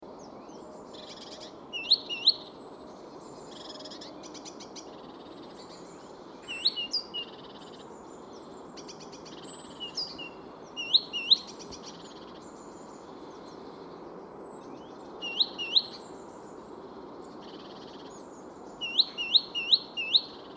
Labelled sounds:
Great Tit (Parus major)
- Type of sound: call, song
- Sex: male
- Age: adult
- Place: Høsbjør, Ringsaker, County of Hedmark, Norway
- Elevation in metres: 150
- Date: 2021-02-24 16:44